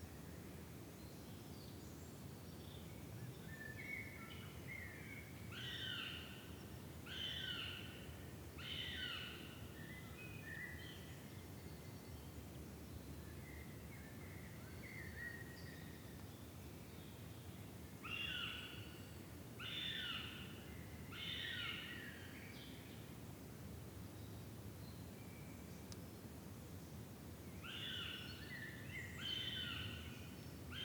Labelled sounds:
Northern Goshawk (Accipiter gentilis)